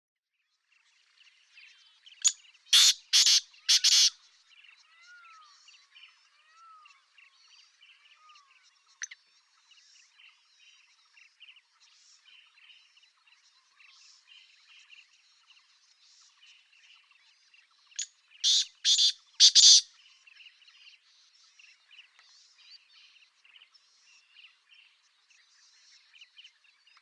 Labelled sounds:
Black Francolin (Francolinus francolinus)
- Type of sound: song
- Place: Manas National Park, Assam, India
- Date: 2018-04-09 06:30